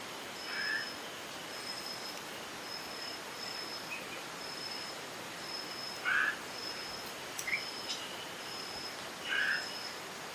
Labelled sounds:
Plain Antvireo (Dysithamnus mentalis)
- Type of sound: call
- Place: São Bento do Sul, Estrada do tropeiro, Santa Catarina, Brazil
- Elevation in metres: 120
- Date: 2022-05-14 12:45